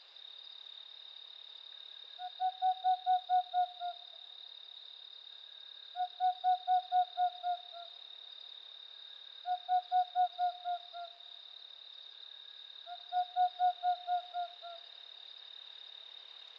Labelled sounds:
Whiskered Screech Owl (Megascops trichopsis)
- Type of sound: song